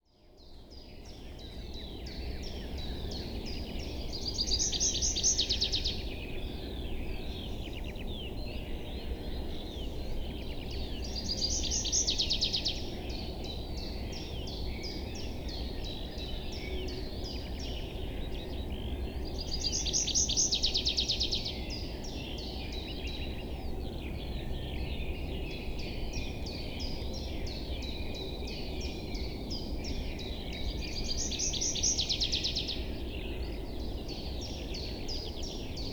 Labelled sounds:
Tree Pipit (Anthus trivialis)
- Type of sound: song
- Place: Tarnowa Łąka - Fields, leszczyński, Greater Poland Voivodeship, Poland
- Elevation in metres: 80
- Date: 2022-04-19 5:32